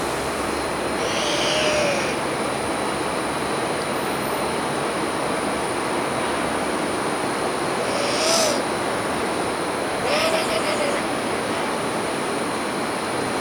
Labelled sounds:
Spotted Wood Owl (Strix seloputo)
- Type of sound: call
- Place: National University of Singapore, Singapore
- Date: 2021-09-15 18:36